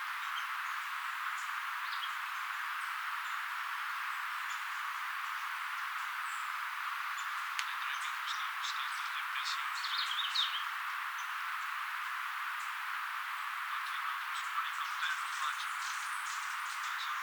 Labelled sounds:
Ashy-throated Bush Tanager (Chlorospingus canigularis)
- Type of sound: song